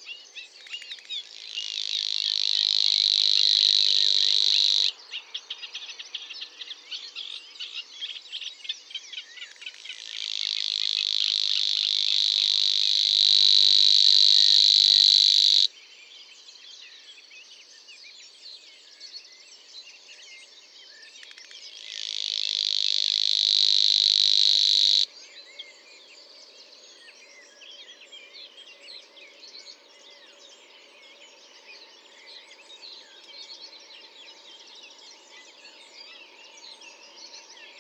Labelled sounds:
Savi's Warbler (Locustella luscinioides)